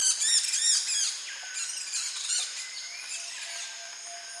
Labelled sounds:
Pink-throated Becard (Pachyramphus minor)
- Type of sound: song
- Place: 'piste Armontabo', piste de Saut Maripa, Saint-Georges, French Guiana
- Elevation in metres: 90
- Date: 2019-01-26 08:30